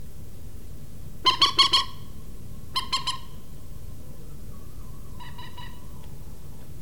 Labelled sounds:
Common Moorhen (Gallinula chloropus)
- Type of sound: flight call, nocturnal flight call
- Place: Great Britain (near Hunmanby), North Yorkshire, England, United Kingdom
- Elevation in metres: 60
- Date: 2021-04-13 23:23
- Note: Also roosting domestic chicken responding with a descending long note during the third set of calls